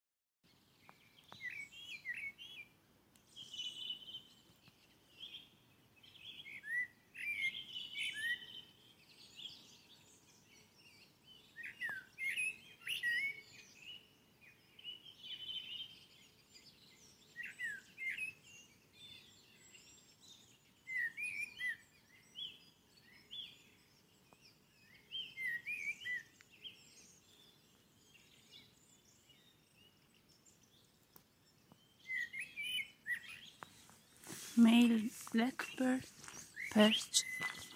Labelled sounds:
Common Blackbird (Turdus merula)
- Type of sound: song
- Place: Stadsskogen (near Uppsala), Uppsala, Uppsala län, Sweden
- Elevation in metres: 60
- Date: 2021-04-11 08:30